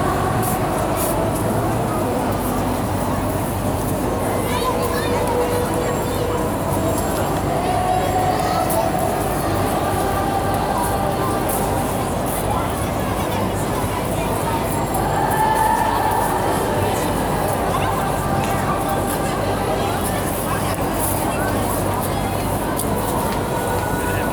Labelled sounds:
Silver Gull (Chroicocephalus novaehollandiae)
- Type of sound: call